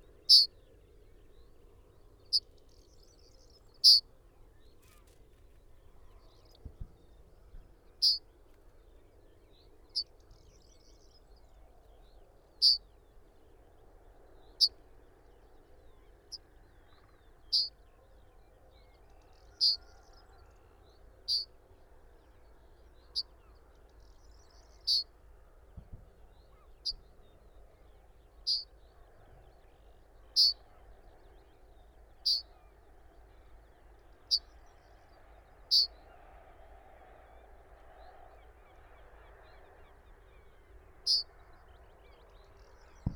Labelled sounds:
Yellowhammer (Emberiza citrinella)